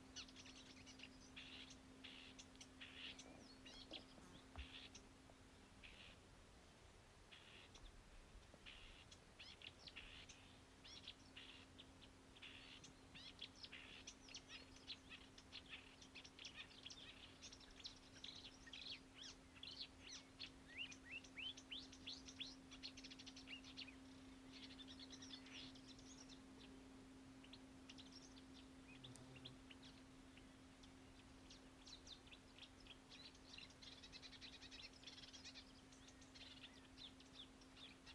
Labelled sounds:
Marsh Warbler (Acrocephalus palustris)
- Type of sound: song